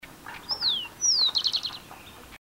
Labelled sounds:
Rufous-collared Sparrow (Zonotrichia capensis)
- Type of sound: song
- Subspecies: septentrionalis
- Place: Eco Hotel Uxlabil, Atitlan, Guatemala
- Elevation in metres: 1600
- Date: 2013-03-08 16:00